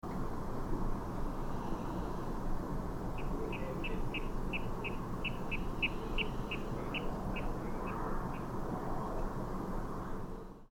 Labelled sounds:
Water Rail (Rallus aquaticus)
- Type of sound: nocturnal flight call
- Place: Pihlajamäki, Helsinki, Uusimaa, Finland
- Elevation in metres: 40
- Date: 2022-05-22 01:17